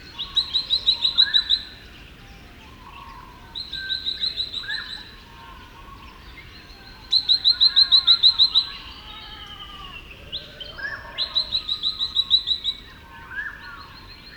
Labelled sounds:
Brown Treecreeper (Climacteris picumnus)
- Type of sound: song